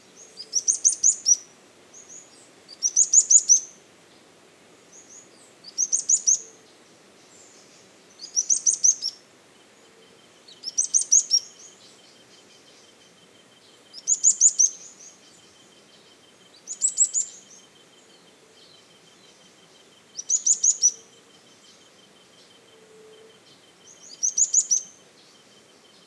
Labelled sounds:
Streaked Xenops (Xenops rutilans)
- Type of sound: song
- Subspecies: rutilans
- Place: Rio Bonito de Baixo - Nova Friburgo - RJ, Brazil
- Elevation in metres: 800
- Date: 2022-07-11 06:30